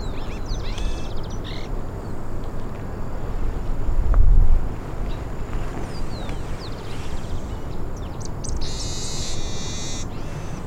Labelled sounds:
Red-breasted Blackbird (Leistes militaris)